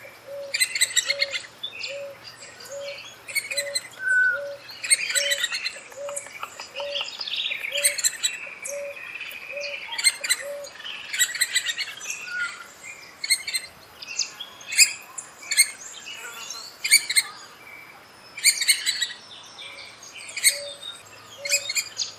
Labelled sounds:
Little Woodpecker (Veniliornis passerinus)
- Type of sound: call